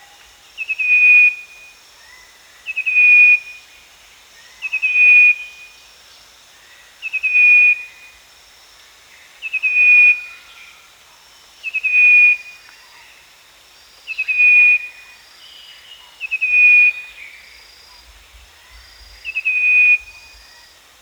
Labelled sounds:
Striped Wren-Babbler (Kenopia striata)
- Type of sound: song